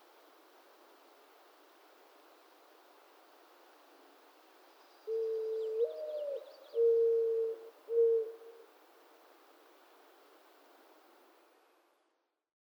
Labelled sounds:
Mourning Dove (Zenaida macroura)
- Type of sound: song